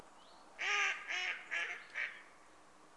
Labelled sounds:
Mallard (Anas platyrhynchos)
- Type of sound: call
- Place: Miszkowice (near Bukówka), Kamienna Góra County, Lower Silesian Voivodeship, Poland
- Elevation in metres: 550
- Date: 2020-10-09 14:35